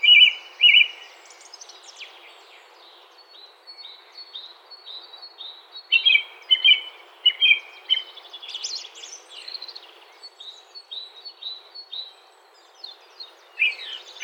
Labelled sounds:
Song Thrush (Turdus philomelos)
- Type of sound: song